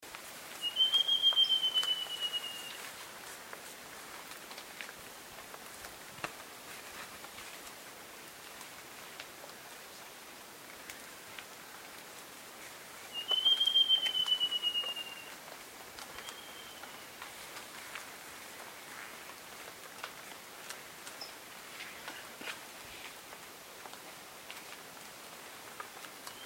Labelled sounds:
Slaty-crowned Antpitta (Grallaricula nana)
- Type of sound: song
- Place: Reserva Tapichalaca, Valladolid, Zamora-Chinchipe, Ecuador
- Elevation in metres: 2500
- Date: 2016-01-20 07:15
- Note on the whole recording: Another individual in the background. Temperate forest with dense undergrowth and some chusquea bamboo